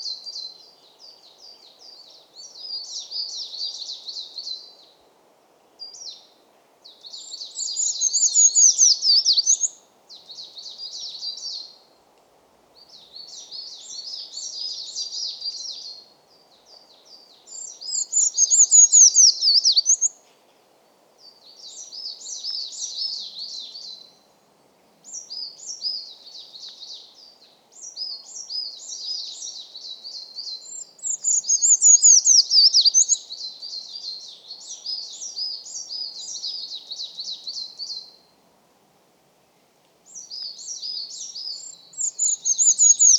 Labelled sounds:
Eurasian Treecreeper (Certhia familiaris)
- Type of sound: song